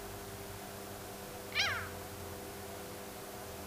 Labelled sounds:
Mediterranean Gull (Ichthyaetus melanocephalus)
- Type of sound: call, flight call, nocturnal flight call
- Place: Rochefort, Charente-Maritime, Nouvelle-Aquitaine, France
- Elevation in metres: 10
- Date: 2023-05-06 22:45